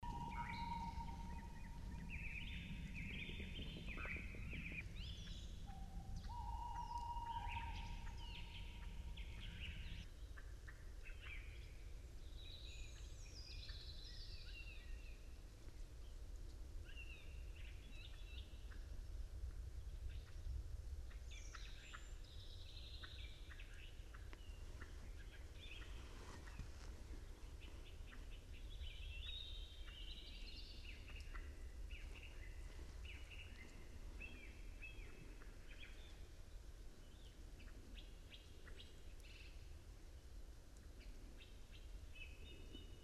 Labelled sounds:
European Nightjar (Caprimulgus europaeus)
- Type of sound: alarm call, call
- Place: Rödingehult, Kinda Municipality, Östergötlands län, Sweden
- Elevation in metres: 200
- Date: 2023-05-18 22:30